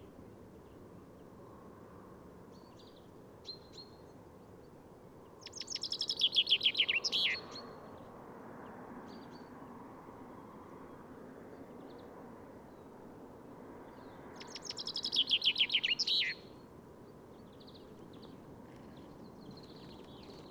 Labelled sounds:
Common Chaffinch (Fringilla coelebs)
- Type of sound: song